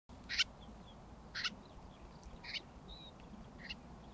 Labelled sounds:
Common Snipe (Gallinago gallinago)
- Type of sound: flight call
- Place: Dahme-Spreewald (near Heidesee), Brandenburg, Germany
- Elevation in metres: 40
- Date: 2018-03-27 12:32